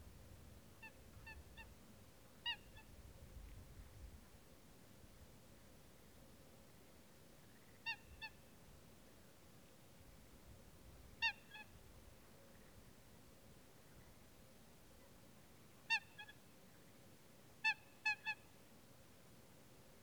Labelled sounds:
Eurasian Coot (Fulica atra)
- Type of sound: flight call
- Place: Vale Gonçalinho, Castro Verde, Beja, Portugal
- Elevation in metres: 190
- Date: 2019-03-19 03:00